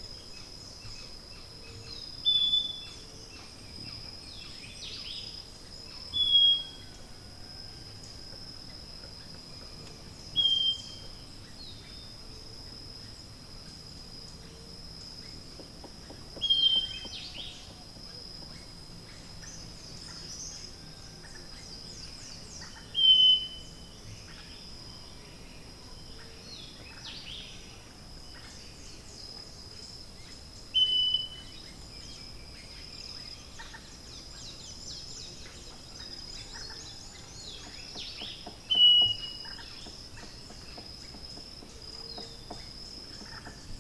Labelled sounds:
Southern Nightingale-Wren (Microcerculus marginatus)
- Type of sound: song